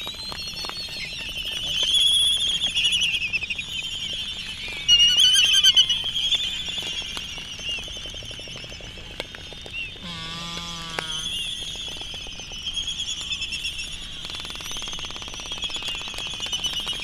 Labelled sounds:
Laysan Albatross (Phoebastria immutabilis)